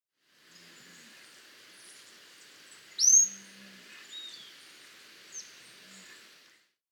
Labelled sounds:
Yellowish Flycatcher (Empidonax flavescens)